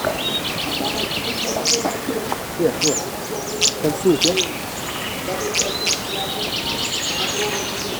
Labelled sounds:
Black-winged Lovebird (Agapornis taranta)
- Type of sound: call
- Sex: female
- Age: adult
- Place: ጉለሌ። (near Goro), North Shewa, Oromia, Ethiopia
- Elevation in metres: 2700
- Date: 2023-05-04 08:00